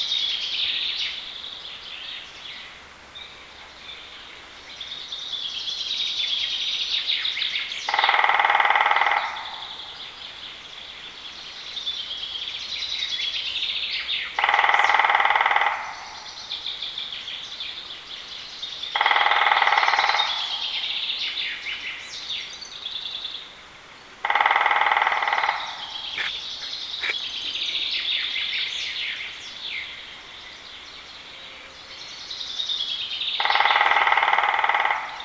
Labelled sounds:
Lesser Spotted Woodpecker (Dryobates minor)
- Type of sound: drumming